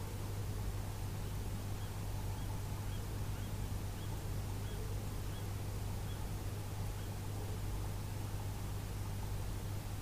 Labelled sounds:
Little Ringed Plover (Charadrius dubius)
- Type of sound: call
- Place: Roosendaal, Roosendaal, Noord-Brabant, Netherlands
- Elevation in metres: 10
- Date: 2020-09-02 02:31